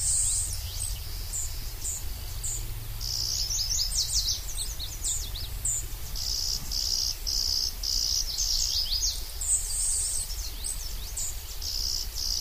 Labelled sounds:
Clay-colored Sparrow (Spizella pallida)
- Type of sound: song